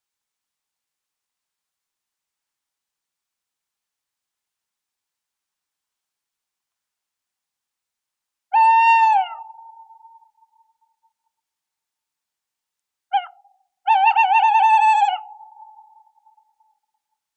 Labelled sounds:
Tawny Owl (Strix aluco)
- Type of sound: song